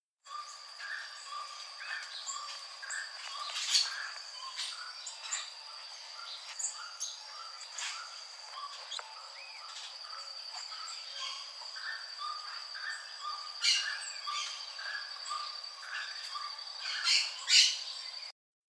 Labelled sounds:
Grey-cowled Wood Rail (Aramides cajaneus)
- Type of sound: call
- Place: Pacoti, Ceará, Brazil
- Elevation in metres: 750
- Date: 2019-07-17 09:00